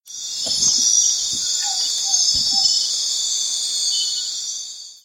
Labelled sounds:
Tawny-bellied Screech Owl (Megascops watsonii)
- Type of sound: call, song
- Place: Roura, Crique Saint-Georges, French Guiana
- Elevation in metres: 10
- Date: 2019-06-16 00:30
- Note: Sounds like the beginning of alternative/secondary song. Made by the same individual as XC483954